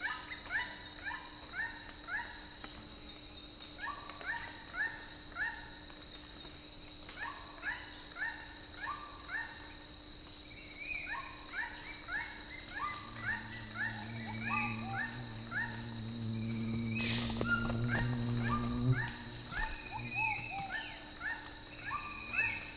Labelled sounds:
White-throated Toucan (Ramphastos tucanus)
- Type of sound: song